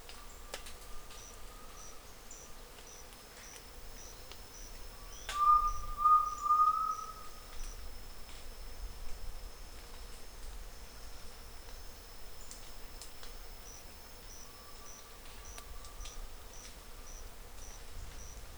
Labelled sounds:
Undulated Tinamou (Crypturellus undulatus)
- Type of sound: song